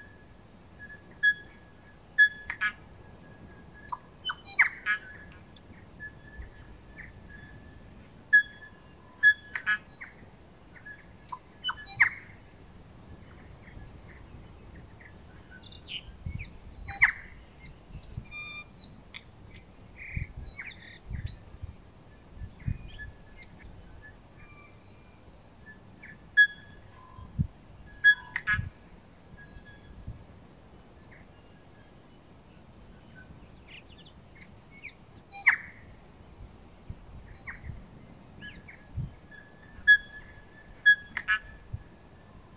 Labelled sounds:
Tui (Prosthemadera novaeseelandiae)
- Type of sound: dawn song